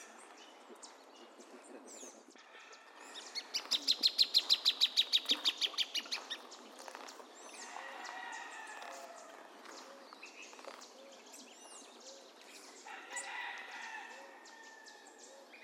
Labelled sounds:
Plain Thornbird (Phacellodomus inornatus)